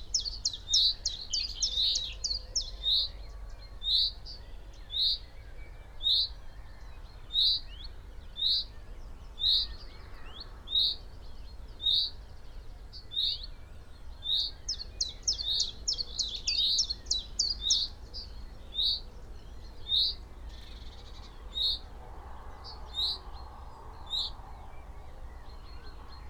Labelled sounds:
Common Chiffchaff (Phylloscopus collybita)